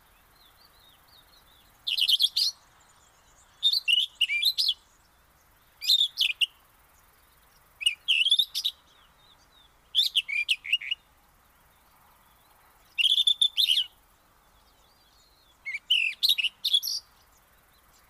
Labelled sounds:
Rufous-tailed Scrub Robin (Cercotrichas galactotes)
- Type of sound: song